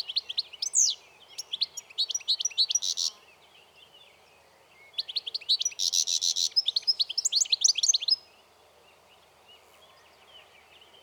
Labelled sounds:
European Goldfinch (Carduelis carduelis)
- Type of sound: song